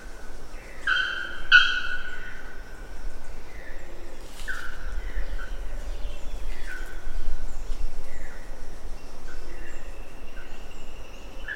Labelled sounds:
Bare-throated Bellbird (Procnias nudicollis)
- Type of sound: song